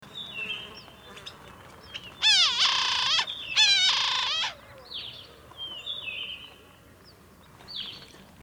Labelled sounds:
Ring-necked Dove (Streptopelia capicola)
- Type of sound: call
- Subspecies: somalica
- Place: Yabello - Mega Road, 26 km south of Yabello, Ethiopia
- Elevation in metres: 1500
- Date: 2015-01-07 07:50
- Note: natural vocalization; calls from a bird coming in to land at the top of a tall bush in dense thornscrub, after a flight display